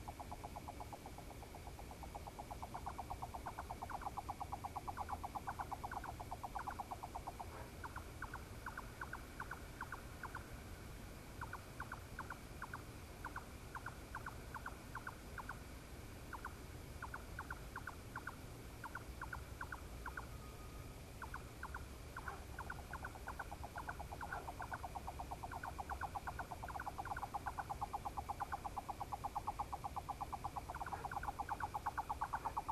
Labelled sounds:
Red-necked Nightjar (Caprimulgus ruficollis)